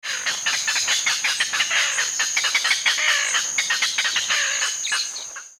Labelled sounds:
Mangrove Rail (Rallus longirostris)
- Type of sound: call
- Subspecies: longirostris
- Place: Awala-Yalimapo, pointe Isere, French Guiana
- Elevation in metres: 1
- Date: 2010-03-13